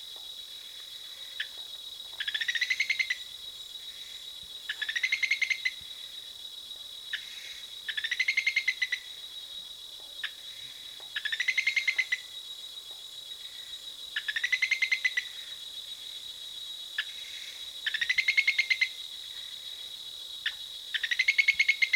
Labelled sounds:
White-eyed Tody-Tyrant (Hemitriccus zosterops)
- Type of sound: call?